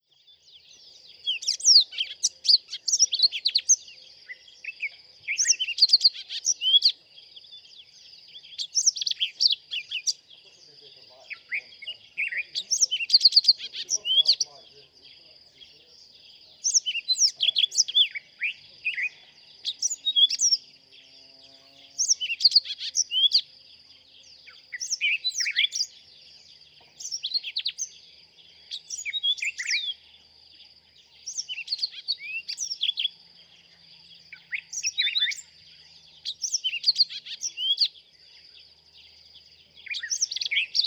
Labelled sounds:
Yellow-fronted Canary (Crithagra mozambica)
- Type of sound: song
- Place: Hlane Camp, Hlane National Park, Swaziland
- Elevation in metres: 280
- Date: 2017-03-13 05:50